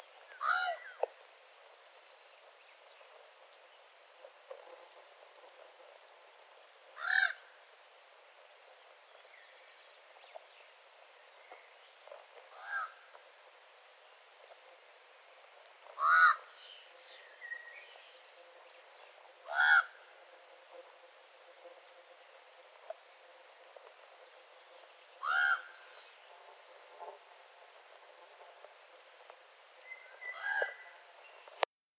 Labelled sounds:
Northern Raven (Corvus corax)
- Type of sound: call
- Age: juvenile
- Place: Brandenburg (near Zehdenick), Brandenburg, Germany
- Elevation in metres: 50
- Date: 2017-05-26 16:00